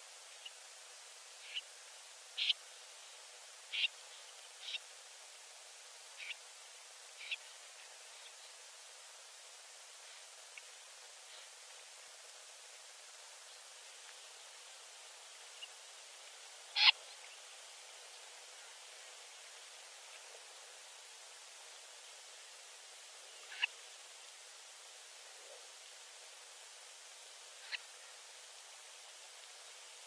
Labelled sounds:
Common Snipe (Gallinago gallinago)
- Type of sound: call